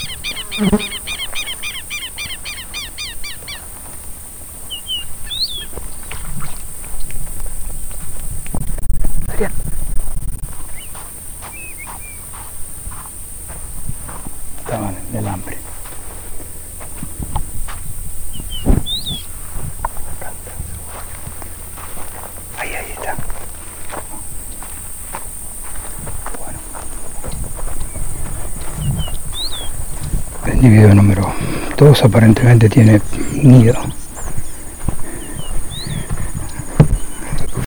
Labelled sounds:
Ibera Seedeater (Sporophila digiacomoi)
- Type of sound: song